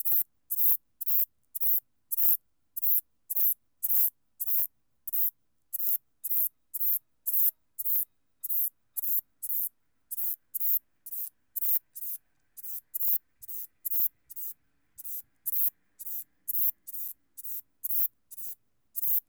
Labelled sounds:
Ephippiger diurnus
- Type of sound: calling song